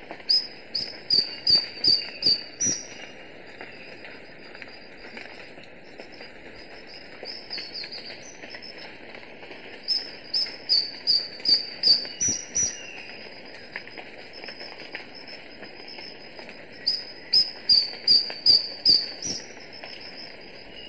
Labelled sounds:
Esmeraldas Antbird (Sipia nigricauda)
- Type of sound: song